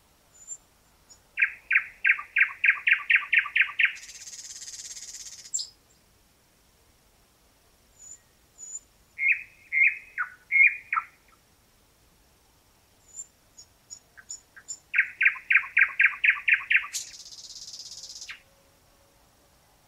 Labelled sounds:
Thrush Nightingale (Luscinia luscinia)
- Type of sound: song